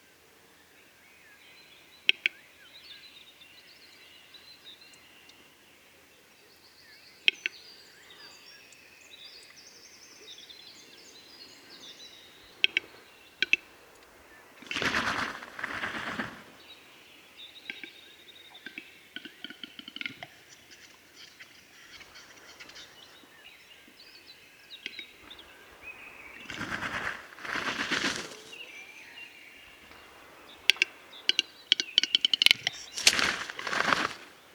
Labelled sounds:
Western Capercaillie (Tetrao urogallus)
- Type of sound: song